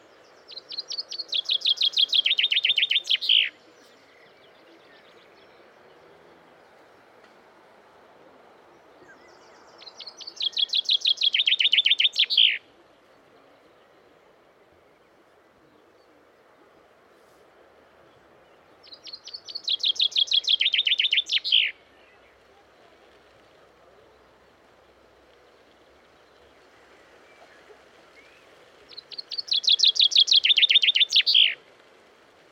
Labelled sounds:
Common Chaffinch (Fringilla coelebs)
- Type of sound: song
- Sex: male
- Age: adult
- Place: Camping-Plage Kersiny (near Plouhinec), Finistère, Bretagne, France
- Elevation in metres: 30
- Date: 2022-06-04 10:00
- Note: SNR 53 dB(ISO/ITU) Sound of the sea in background